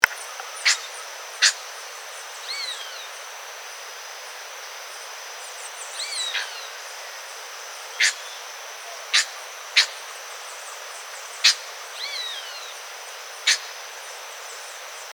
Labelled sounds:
Band-backed Wren (Campylorhynchus zonatus)
- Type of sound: call
- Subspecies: brevirostris
- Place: Trail to the Rio Mira 4 km. west of Alto Tambo, Esmeraldas, Ecuador
- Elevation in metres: 650
- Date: 2008-01-20 07:00